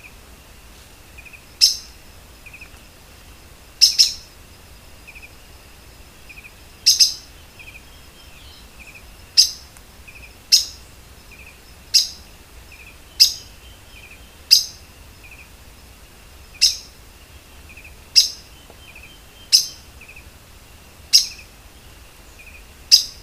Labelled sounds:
Rufous-breasted Leaftosser (Sclerurus scansor)